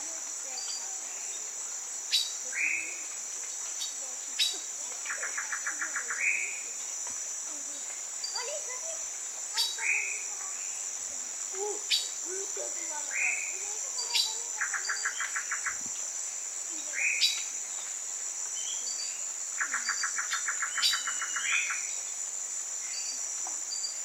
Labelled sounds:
Northern Slaty Antshrike (Thamnophilus punctatus)
- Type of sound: alarm call